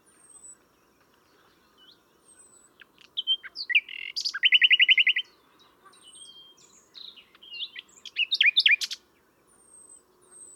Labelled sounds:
Common Nightingale (Luscinia megarhynchos)
- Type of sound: song